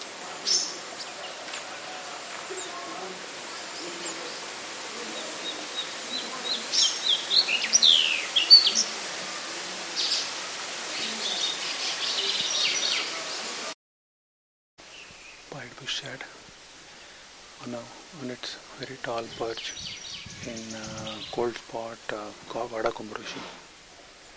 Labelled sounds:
Pied Bush Chat (Saxicola caprata)
- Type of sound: song
- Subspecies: burmanicus
- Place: Kumbharoshi, Pratapgad, India
- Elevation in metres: 750
- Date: 2011-03-18 16:33
- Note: Singing from a high perch. Some low voices in background